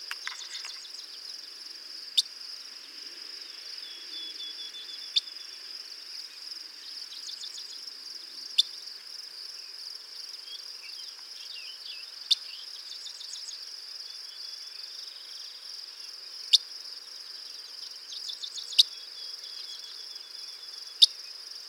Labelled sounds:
Dickcissel (Spiza americana)